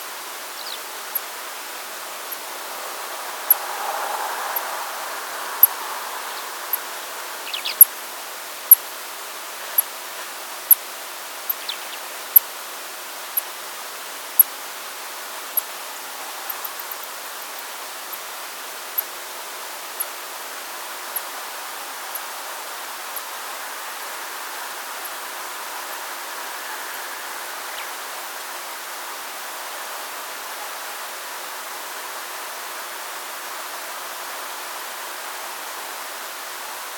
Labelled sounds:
Eurasian Skylark (Alauda arvensis)
- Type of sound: nocturnal flight call